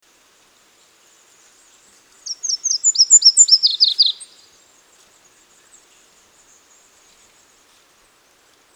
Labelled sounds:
Olive-capped Warbler (Setophaga pityophila)
- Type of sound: song
- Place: Owl's Hole Road, West Grand Bahama, Bahamas
- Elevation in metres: 10
- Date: 2016-05-16 18:00
- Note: a single song from a bird at mid-height in open, tall pine forest